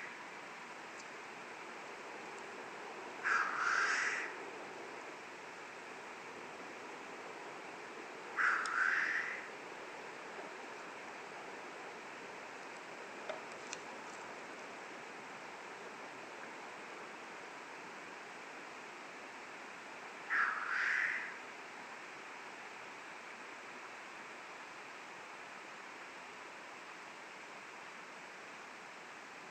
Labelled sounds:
Black Grouse (Lyrurus tetrix)
- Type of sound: song